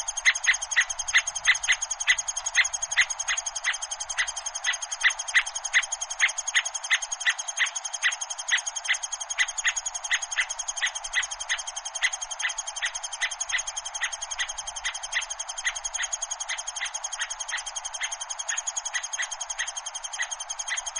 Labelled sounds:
Eurasian Three-toed Woodpecker (Picoides tridactylus)
- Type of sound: begging call